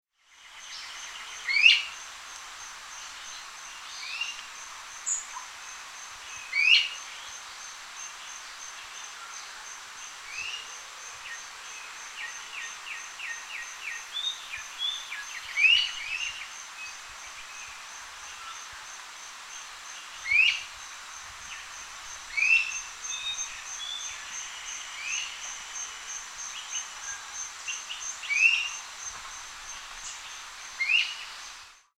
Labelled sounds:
Great Crested Flycatcher (Myiarchus crinitus)
- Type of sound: call
- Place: RNA El Paujil, Santander, Colombia
- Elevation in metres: 310
- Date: 2011-02-03 07:15